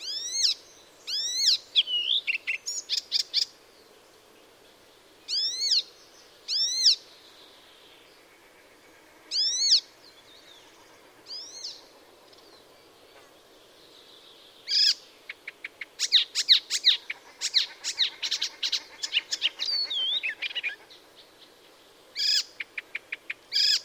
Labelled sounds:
Icterine Warbler (Hippolais icterina)
- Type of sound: song